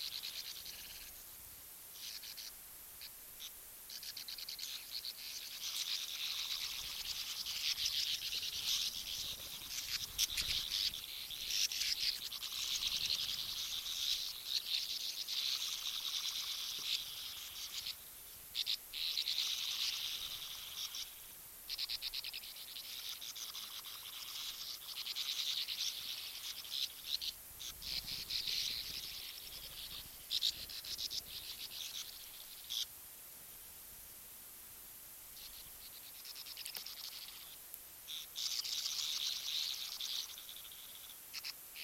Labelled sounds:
Sand Martin (Riparia riparia)